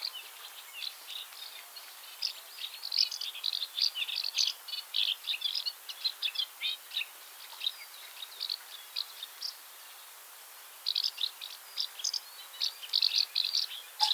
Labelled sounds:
Common House Martin (Delichon urbicum)